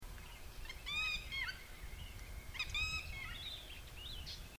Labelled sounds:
Red-wattled Lapwing (Vanellus indicus)
- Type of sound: flight call
- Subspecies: atronuchalis
- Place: Western Siem Pang area 2, Cambodia
- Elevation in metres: 70
- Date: 2011-02-16 09:00